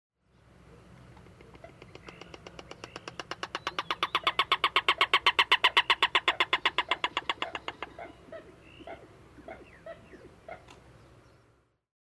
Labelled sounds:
Spot-flanked Gallinule (Porphyriops melanops)
- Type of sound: call
- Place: Guasca wetlands, Cundinamarca, Colombia
- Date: 2021-11-27 08:00